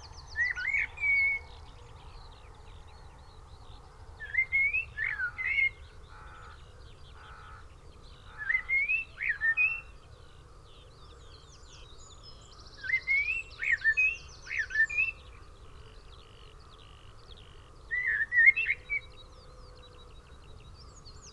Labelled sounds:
Common Blackbird (Turdus merula)
- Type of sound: song